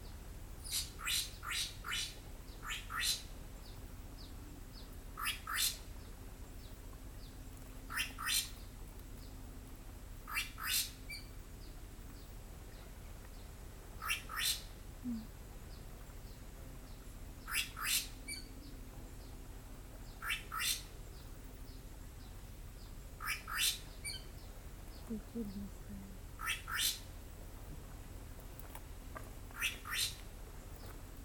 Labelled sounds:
Greater Racket-tailed Drongo (Dicrurus paradiseus)
- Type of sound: call